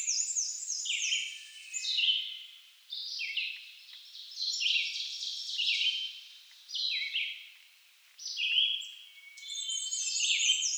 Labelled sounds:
Red-eyed Vireo (Vireo olivaceus)
- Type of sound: song